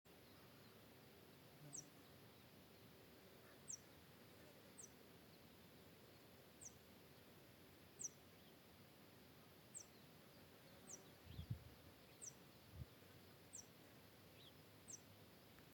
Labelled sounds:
Cirl Bunting (Emberiza cirlus)
- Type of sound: call
- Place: San Giovanni in Fiore, Province of Cosenza, Calabria, Italy
- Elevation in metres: 600
- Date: 2023-03-25 12:23